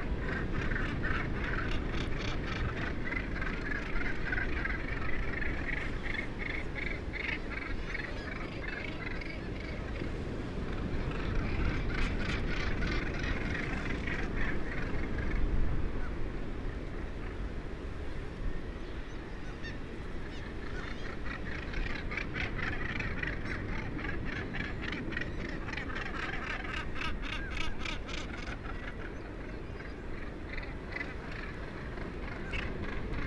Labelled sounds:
Northern Gannet (Morus bassanus)